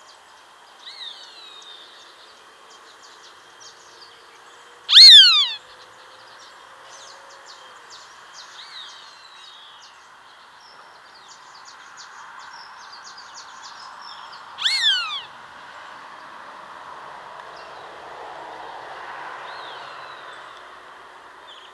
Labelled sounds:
Roadside Hawk (Rupornis magnirostris)
- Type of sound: call